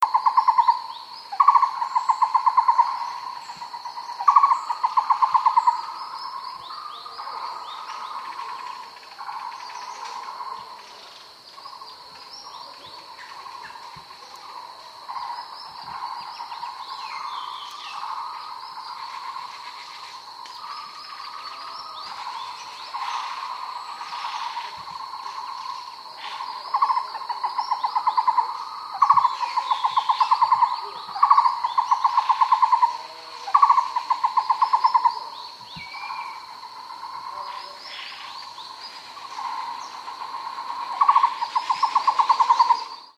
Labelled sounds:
Chinese Barbet (Psilopogon faber)
- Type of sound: song
- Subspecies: faber
- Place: Jianfengling, Hainan, China
- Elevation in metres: 1000
- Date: 2018-12-13 09:00